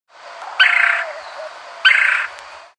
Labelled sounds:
Yucatan Woodpecker (Melanerpes pygmaeus)
- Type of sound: song
- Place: Celestun, Yucatan, Mexico